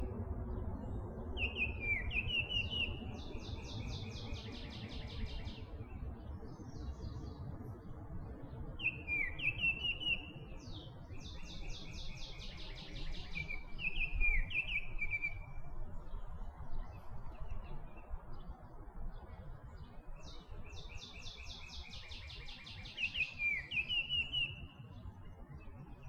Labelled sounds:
Baltimore Oriole (Icterus galbula)
- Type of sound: call, song
- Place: High Park, Toronto, Toronto Division, Ontario, Canada
- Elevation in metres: 110
- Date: 2018-07-18 06:30